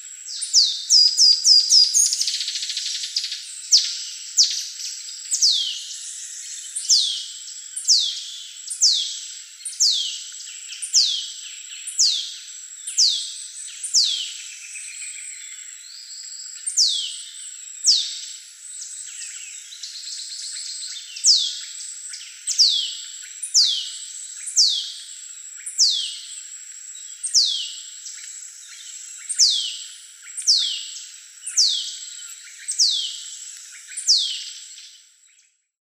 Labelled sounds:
Fulvous Shrike-Tanager (Lanio fulvus)
- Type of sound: call